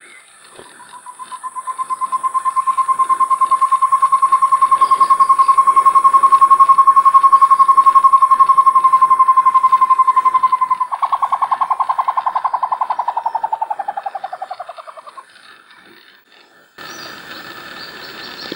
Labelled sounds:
Short-tailed Antthrush (Chamaeza campanisona)
- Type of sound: song
- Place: Pacoti, Ceará, Brazil
- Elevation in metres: 850
- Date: 2017-01-20 15:00